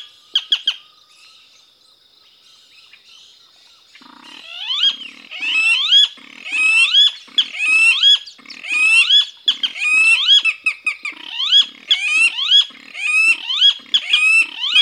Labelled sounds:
Blackish Rail (Pardirallus nigricans)
- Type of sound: song